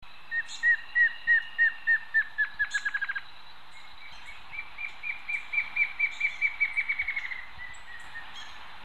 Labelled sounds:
Plain Antvireo (Dysithamnus mentalis)
- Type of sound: song
- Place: Fazenda Colorado, Londrina - PR, Brazil
- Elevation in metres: 600
- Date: 2010-05-14 9:35